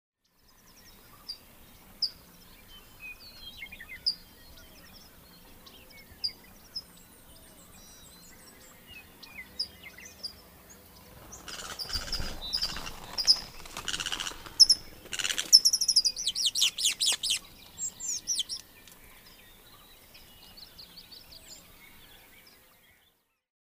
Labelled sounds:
California Towhee (Melozone crissalis)
- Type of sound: call
- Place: Proctor Valley Rd, San Diego County, California, United States
- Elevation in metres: 170
- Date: 2020-03-28 07:07
- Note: interaction